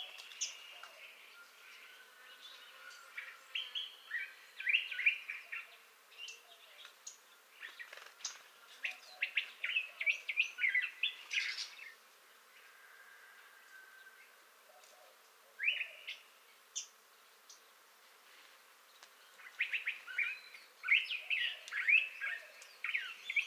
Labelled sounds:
Curve-billed Thrasher (Toxostoma curvirostre)